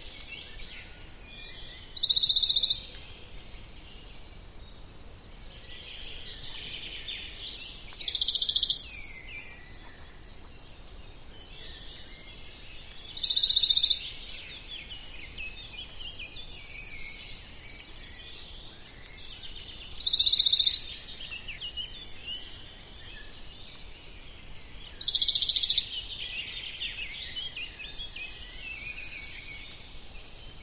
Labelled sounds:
Western Bonelli's Warbler (Phylloscopus bonelli)
- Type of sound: song